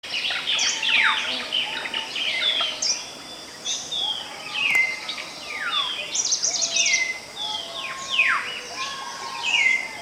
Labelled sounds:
Greenish Warbler (Phylloscopus trochiloides)
- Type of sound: call, song
- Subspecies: obscuratus
- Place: Tatkon, Yamethin, Naypyidaw Union Territory, Myanmar
- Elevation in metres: 750
- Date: 2015-10-19 08:30